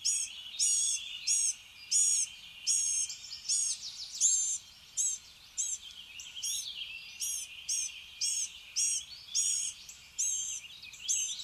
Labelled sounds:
Blue-grey Gnatcatcher (Polioptila caerulea)
- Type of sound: song